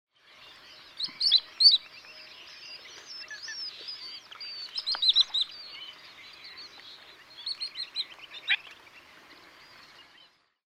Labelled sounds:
Wood Sandpiper (Tringa glareola)
- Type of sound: call
- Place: Keoladeo National Park, Bharatpur, Rajasthan, India
- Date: 2019-04-06 11:00